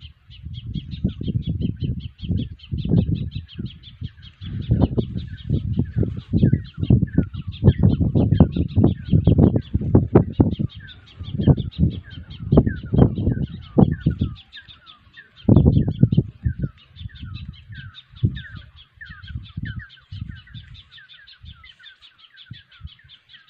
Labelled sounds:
Scarlet-chested Sunbird (Chalcomitra senegalensis)
- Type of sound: call